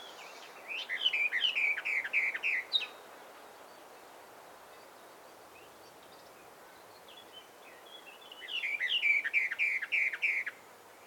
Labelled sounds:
Western Orphean Warbler (Curruca hortensis)
- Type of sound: song